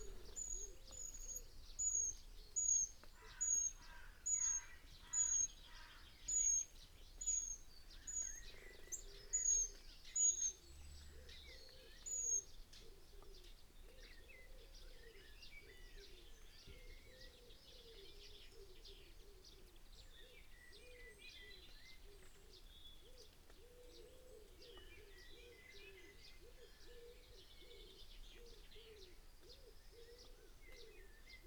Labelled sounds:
Eurasian Treecreeper (Certhia familiaris)
- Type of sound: call
- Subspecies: britannica
- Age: juvenile
- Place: Ryedale District (near West Lutton), North Yorkshire, England, United Kingdom
- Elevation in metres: 100
- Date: 2021-07-04 07:36